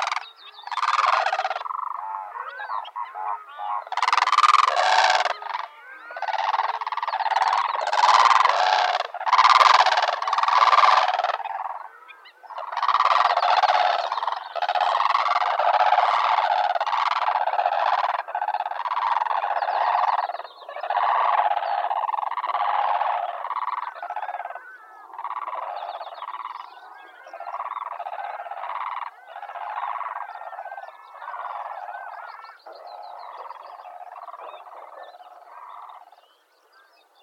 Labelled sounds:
Blue Crane (Grus paradisea)
- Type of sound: flight call